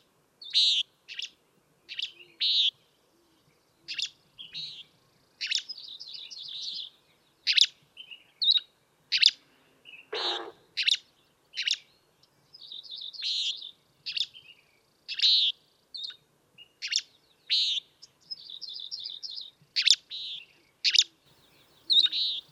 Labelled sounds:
Common Nighthawk (Chordeiles minor)